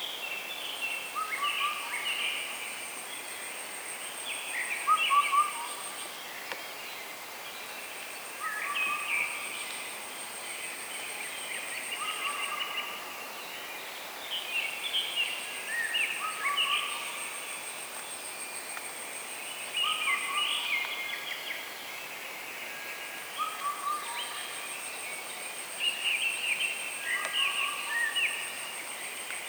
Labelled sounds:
Indian Cuckoo (Cuculus micropterus)
- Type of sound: song